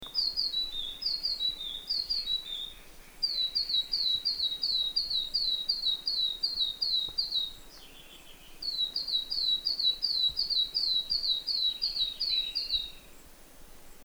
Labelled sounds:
Tropical Gnatcatcher (Polioptila plumbea)
- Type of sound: song
- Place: Oriximiná, State of Pará, Brazil
- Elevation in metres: 20
- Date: 2020-11-14 07:30